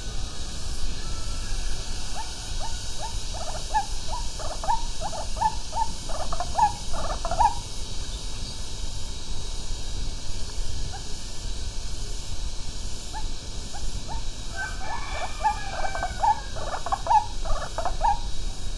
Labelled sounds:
White-breasted Waterhen (Amaurornis phoenicurus)
- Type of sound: song